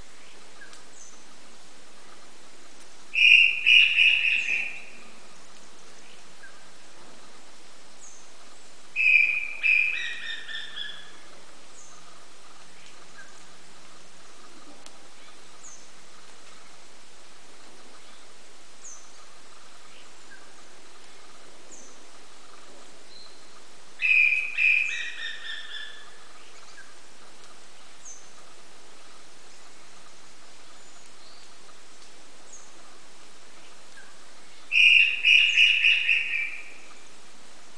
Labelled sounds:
Brown Tinamou (Crypturellus obsoletus)
- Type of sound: song